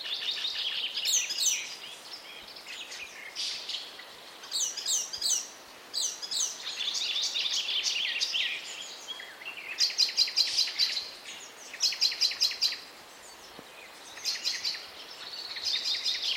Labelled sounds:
Icterine Warbler (Hippolais icterina)